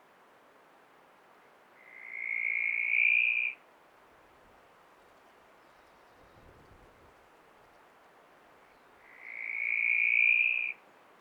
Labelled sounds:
Stripe-headed Antpitta (Grallaria andicolus)
- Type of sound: song
- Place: Laguna de Llanganuco, Cordillera Blanca, Peru
- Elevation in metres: 3800
- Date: 2018-03-13 16:00